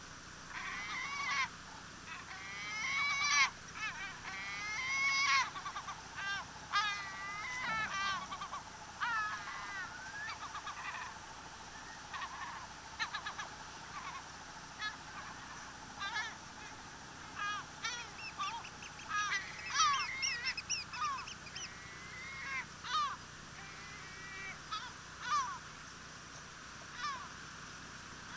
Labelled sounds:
Lesser Black-backed Gull (Larus fuscus)
- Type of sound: flight call